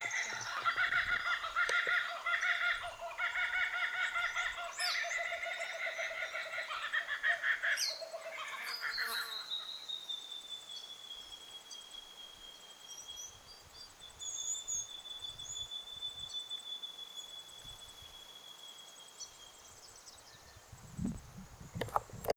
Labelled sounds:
Laughing Kookaburra (Dacelo novaeguineae)
- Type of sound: song
- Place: Warramate Hills Nature Conservation Researve, Australia
- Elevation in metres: 120
- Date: 2024-01-27 16:00